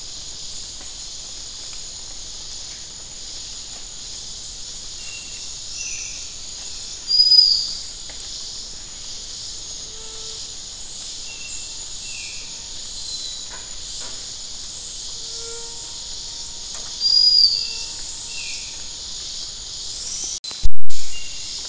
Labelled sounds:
Berlepsch's Tinamou (Crypturellus berlepschi)
- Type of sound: song